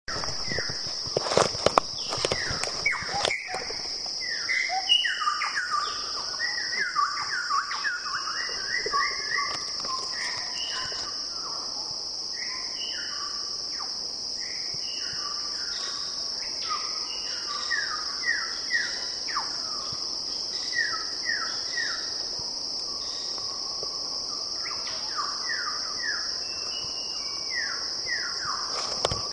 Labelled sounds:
Rusty Pitohui (Pseudorectes ferrugineus)
- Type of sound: call
- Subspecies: leucorhynchus
- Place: Waigeo Selatan, Kabupaten Raja Ampat, Papua Barat, Indonesia
- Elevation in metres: 110
- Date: 2015-06-28 07:00
- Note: Very vocal at and just after dawn here, one of the dominant voices; this race is very distinctive with a big yellow bill and pale eye-ring, also vocally pretty distinct